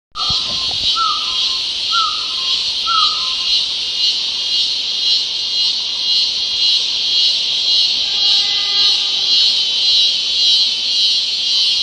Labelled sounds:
Hainan Partridge (Arborophila ardens)
- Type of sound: song
- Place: Jianfengling Nature Reserve, Hainan Island, China
- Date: 2013-06-06